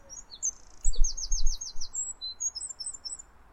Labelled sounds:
Eurasian Wren (Troglodytes troglodytes)
- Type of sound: song
- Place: Greystones, Wicklow, County Wicklow, Ireland
- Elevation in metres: 30
- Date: 2018-08-21 17:00